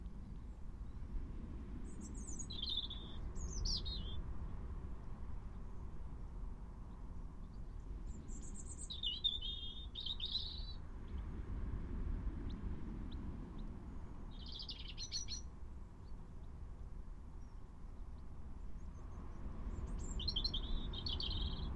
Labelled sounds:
European Robin (Erithacus rubecula)
- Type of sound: song
- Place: Ballymoney, Wexford, County Wexford, Ireland
- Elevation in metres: 40
- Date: 2022-11-29 08:30